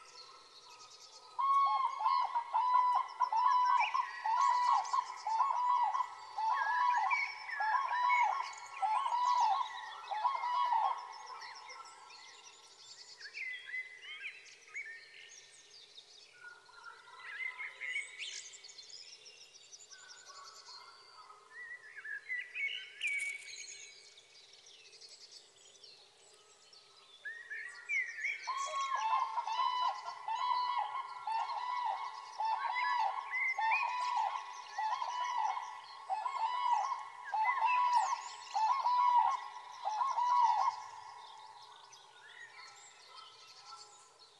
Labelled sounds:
Common Crane (Grus grus)
- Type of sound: duet
- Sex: female, male
- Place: Gmina Jeziorzany (near Blizocin), Lubartów County, Lublin Voivodeship, Poland
- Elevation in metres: 130
- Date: 2022-04-24 19:00